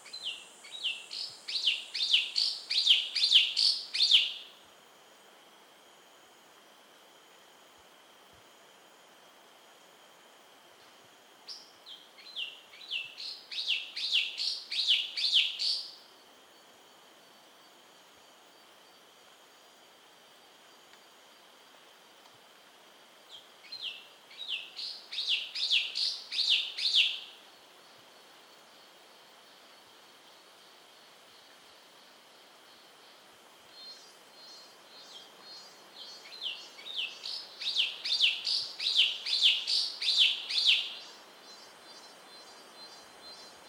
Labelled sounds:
Yellow-green Grosbeak (Caryothraustes canadensis)